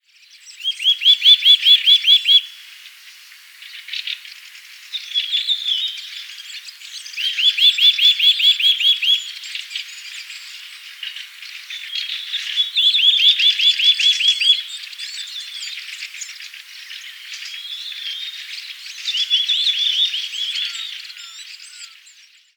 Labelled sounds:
Eurasian Nuthatch (Sitta europaea)
- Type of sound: song
- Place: Staupshaugen, Levanger, Nord-Trøndelag, Norway
- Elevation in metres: 20
- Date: 2015-04-28 07:00